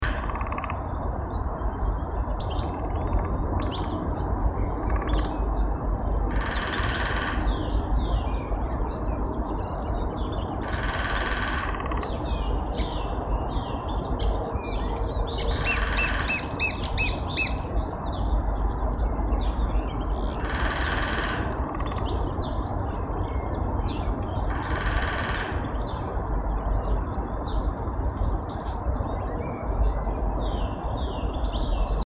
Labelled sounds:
Lesser Spotted Woodpecker (Dryobates minor)
- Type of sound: drumming
- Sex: female, male
- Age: adult
- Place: Ängsbacken, Lunda, Uppsala län, Sweden
- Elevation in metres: 20
- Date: 2023-03-21 08:30
- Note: Microphone is directed towards female in a top of Aspen tree. She is drumming on a very week top twig. That is making a very weak sound. In background the male is drumming much louder on a dead tree trunk. At 00:12 the male “köck-köck” is heard, at 00:16 the female “ki-ki-ki-ki” is heard